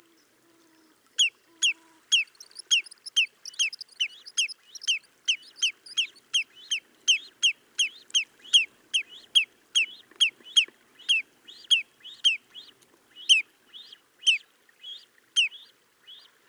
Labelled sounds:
Lesser Yellowlegs (Tringa flavipes)
- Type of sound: call
- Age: adult
- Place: Est Parraga, Yacuma, Beni Department, Bolivia
- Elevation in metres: 150
- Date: 2023-08-31 08:38